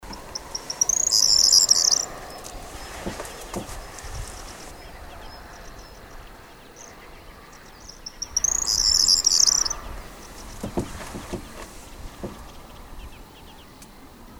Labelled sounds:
Corn Bunting (Emberiza calandra)
- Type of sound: song
- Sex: male
- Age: adult
- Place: Mansfeld-Südharz (near Seegebiet Mansfelder Land), Sachsen-Anhalt, Germany
- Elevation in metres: 80
- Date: 2020-05-02 07:30